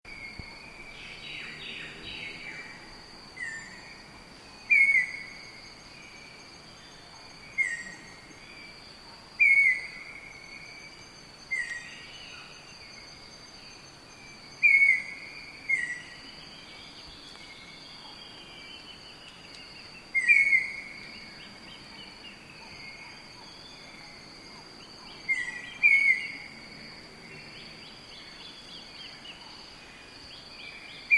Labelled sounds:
Spotted Wood Kingfisher (Actenoides lindsayi)
- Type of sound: song
- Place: Luzon; Laguna Province; Mt. Makiling Forest Reserve, Philippines
- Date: 2010-04-09
- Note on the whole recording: Previously published on AVoCet as AV10845 Certainty: 100%. ID determined by: not specifically indicated; recordist normally sees birds recorded and indicates if any question. GPS: estimate from GPS coordinates